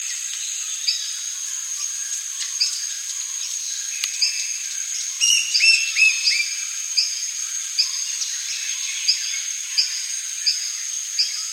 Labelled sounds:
Cream-colored Woodpecker (Celeus flavus)
- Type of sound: song
- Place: Matoury, La Levée, French Guiana
- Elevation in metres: 10
- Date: 2017-04-06 17:30